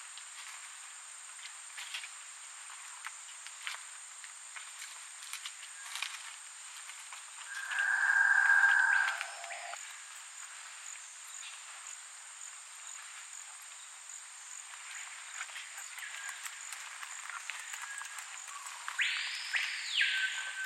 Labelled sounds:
Capuchinbird (Perissocephalus tricolor)
- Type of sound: call
- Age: adult
- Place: Potaro-Siparuni, Guyana
- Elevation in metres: 50
- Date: 2020-01-21 16:30
- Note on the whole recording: Natural calls from single individual nearby overhead, with 2 or more other indiviuals calling in the distance